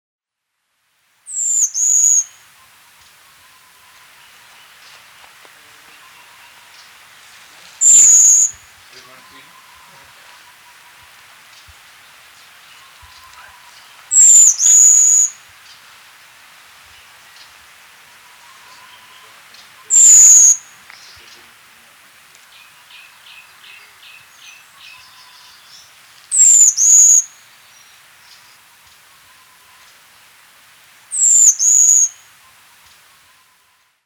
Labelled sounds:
Sri Lanka Whistling Thrush (Myophonus blighi)
- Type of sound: call
- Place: Horton Plains, Sri Lanka
- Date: 2003-01-01